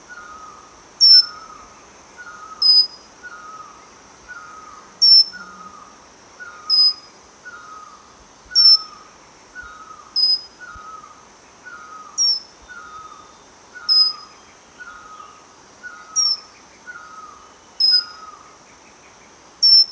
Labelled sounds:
Pygmy Cupwing (Pnoepyga pusilla)
- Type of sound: song